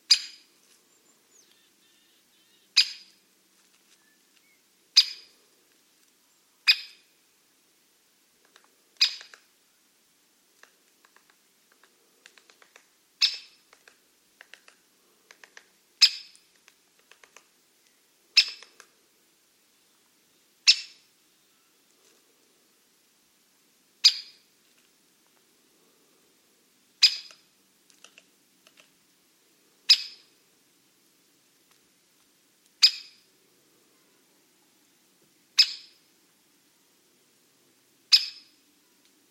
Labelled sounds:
Eurasian Three-toed Woodpecker (Picoides tridactylus)
- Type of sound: call